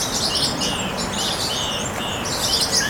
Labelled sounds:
Yellow-bellied Elaenia (Elaenia flavogaster)
- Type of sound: song
- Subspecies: flavogaster
- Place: Tocaima, Cundinamarca, Colombia
- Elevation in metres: 400
- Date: 2018-08-19 08:28